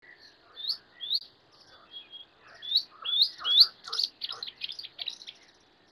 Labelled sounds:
Marsh Warbler (Acrocephalus palustris)
- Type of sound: call, song
- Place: Pershotravens'k, Petropavlivs'kyi district, Dnipropetrovs'ka oblast, Ukraine
- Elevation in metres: 90
- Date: 2020-05-31 15:00